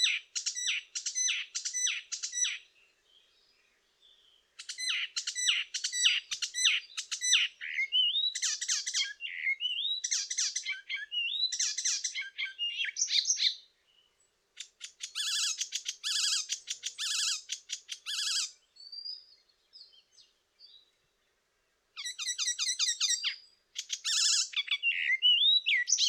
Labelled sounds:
Icterine Warbler (Hippolais icterina)
- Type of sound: song